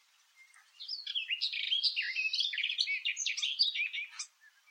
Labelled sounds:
Barred Warbler (Curruca nisoria)
- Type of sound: song
- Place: Lapovci, Općina Trnava, Osječko-baranjska županija, Croatia
- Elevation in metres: 140
- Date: 2021-05-08 11:30